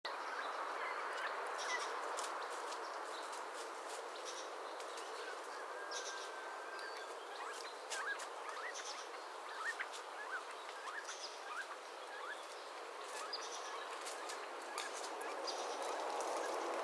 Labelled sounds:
Spotted Wren (Campylorhynchus gularis)
- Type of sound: song
- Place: Agua Zarca, San Luis Potosi, Mexico
- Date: 2005-12-31 12:30
- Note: Song is faint. Winter practice or subsong? Spotted Wren calls in background